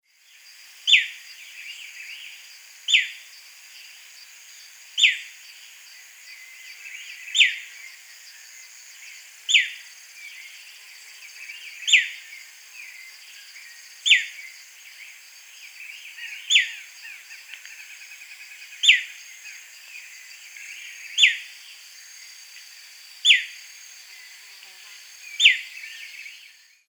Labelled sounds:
Russet-winged Spadebill (Platyrinchus leucoryphus)
- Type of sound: call
- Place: Ocampos, San Rafael, Itapua, Paraguay
- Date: 2001-10-19